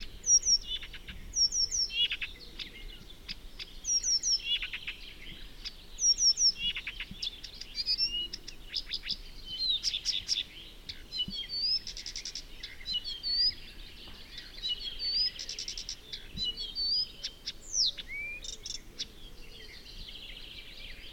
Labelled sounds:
Blyth's Reed Warbler (Acrocephalus dumetorum)
- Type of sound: song
- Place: Tierp Municipality, Uppsala län, Sweden
- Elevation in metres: 40
- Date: 2019-06-23 03:30